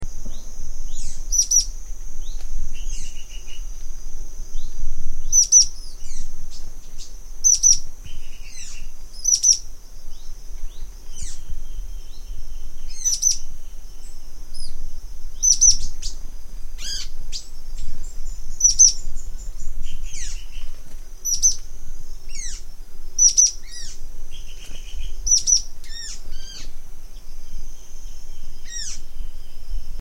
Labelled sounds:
Streak-headed Antbird (Drymophila striaticeps)
- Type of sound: call
- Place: Bellavista, Tandayapa, Ecuador
- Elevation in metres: 2300
- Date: 2009-07-07 14:30